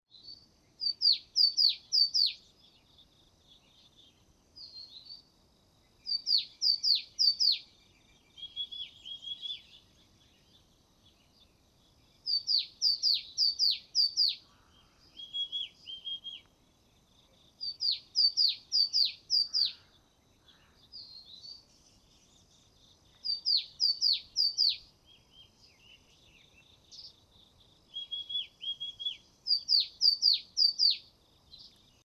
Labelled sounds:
Green-backed Tit (Parus monticolus)
- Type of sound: call
- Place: Tashiding, West Sikkim, India
- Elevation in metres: 1400
- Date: 2017-05-29 05:11